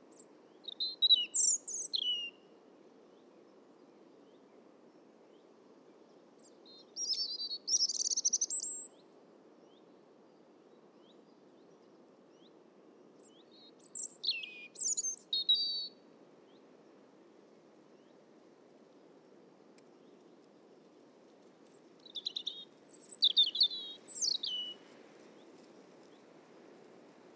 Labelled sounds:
European Robin (Erithacus rubecula)
- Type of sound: song